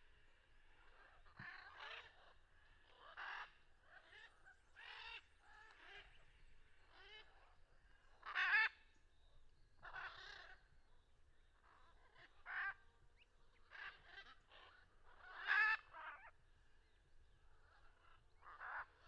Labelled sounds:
Military Macaw (Ara militaris)